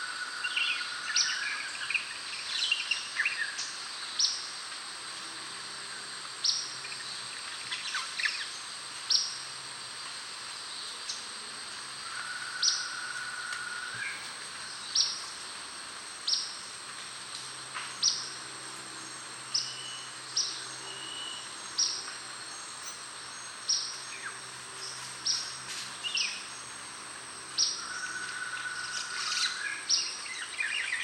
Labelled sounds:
Scarlet-rumped Cacique (Cacicus microrhynchus)
- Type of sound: call